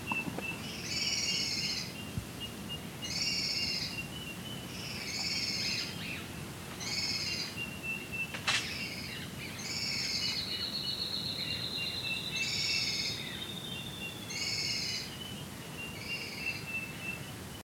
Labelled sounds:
Sierra Nevada Antpitta (Grallaria spatiator)
- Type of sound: song